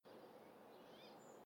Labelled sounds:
Brambling (Fringilla montifringilla)
- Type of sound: flight call
- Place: Reims, Marne, Grand Est, France
- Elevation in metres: 100
- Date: 2020-04-03 07:00